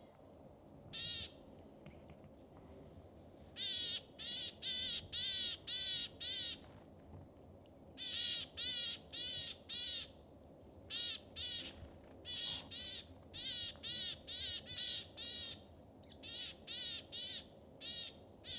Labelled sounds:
Willow Tit (Poecile montanus)